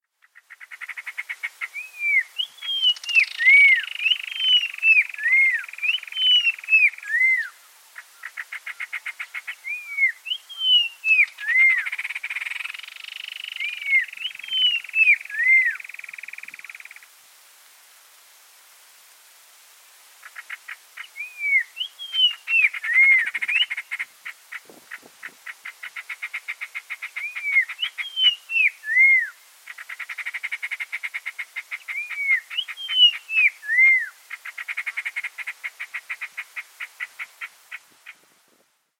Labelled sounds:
Black-crowned Tchagra (Tchagra senegalus)
- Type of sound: duet, song
- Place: Near Shaw Park, Bathurst district, Eastern Cape, South Africa
- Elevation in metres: 280
- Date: 2021-05-23 11:10
- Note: Pair calling from a small clump of trees in grassland